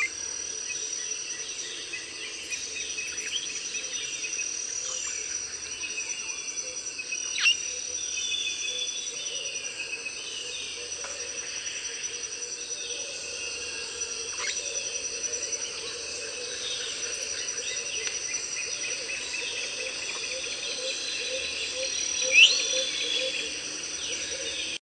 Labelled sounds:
Red-fronted Parrot (Poicephalus gulielmi)